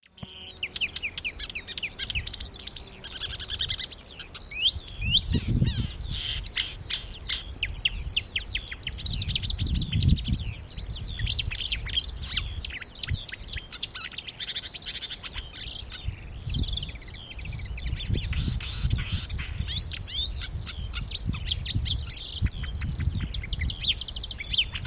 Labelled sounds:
Marsh Warbler (Acrocephalus palustris)
- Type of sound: song
- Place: Berlin, Berlin, Germany
- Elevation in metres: 70
- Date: 2009-06-12 00:00